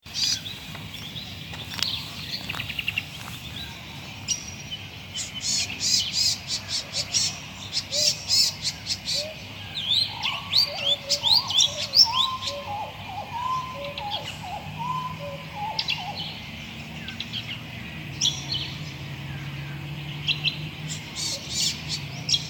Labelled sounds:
Rufous-banded Honeyeater (Conopophila albogularis)
- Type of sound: song
- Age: adult
- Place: Charles Darwin University, Darwin Municipality, Northern Territory, Australia
- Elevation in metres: 10
- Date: 2021-04-26 06:34